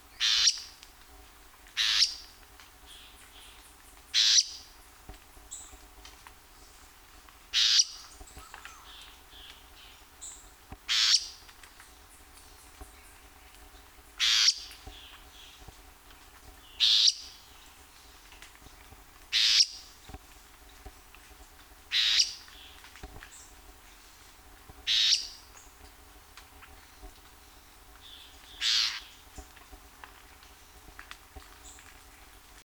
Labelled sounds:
Dusky-tailed Antbird (Drymophila malura)
- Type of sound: call
- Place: Corvo Road, Quatro Barras, Paraná, Brazil
- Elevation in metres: 900
- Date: 2012-04-27